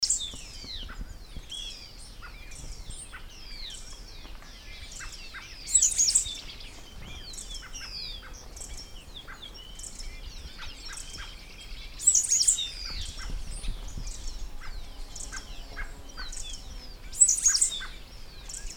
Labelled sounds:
Sooty Grassquit (Asemospiza fuliginosa)
- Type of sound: song
- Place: Manaure, Cesar, Colombia
- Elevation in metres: 1900
- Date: 2022-11-12 11:54